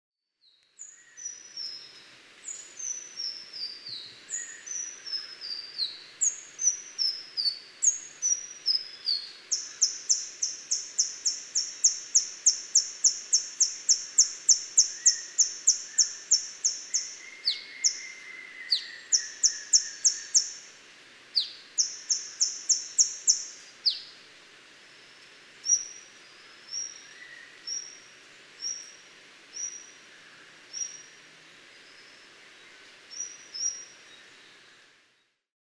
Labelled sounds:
Temminck's Sunbird (Aethopyga temminckii)
- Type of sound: song
- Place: Mount Kinabalu lower slopes, Bukit Ular trail, Sabah, Borneo, Malaysia
- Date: 2017-02-05 10:30